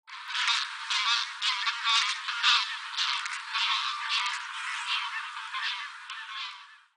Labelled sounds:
Greylag Goose (Anser anser)
- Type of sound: flight call
- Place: Saltfjärden, Kirkkonummi, Uusimaa, Finland
- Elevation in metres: 10
- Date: 2014-09-01 18:03